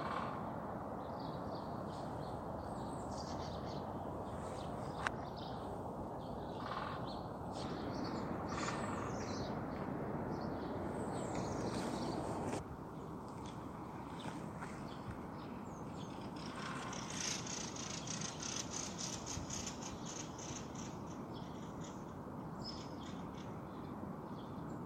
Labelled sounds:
Great Spotted Woodpecker (Dendrocopos major)
- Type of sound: drumming